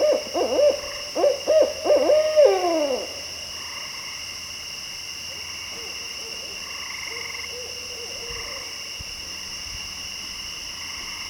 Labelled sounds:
Barred Owl (Strix varia)
- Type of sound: call